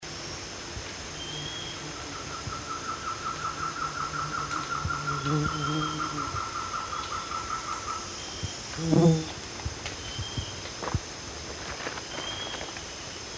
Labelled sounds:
Blue-crowned Trogon (Trogon curucui)
- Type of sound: song
- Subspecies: peruvianus
- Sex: male
- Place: Napo: Napo Galeras, Ecuador
- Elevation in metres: 1175
- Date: 2005-04-03 09:44
- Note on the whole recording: First 61 s natural, rest after playback. Humid primary forest